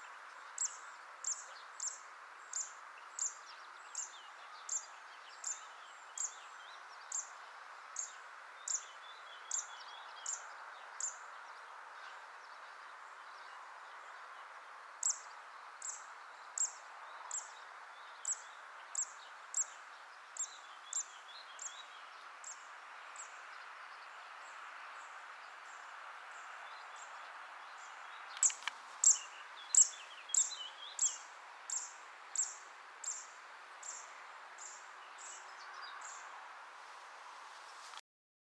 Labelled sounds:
Zitting Cisticola (Cisticola juncidis)
- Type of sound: song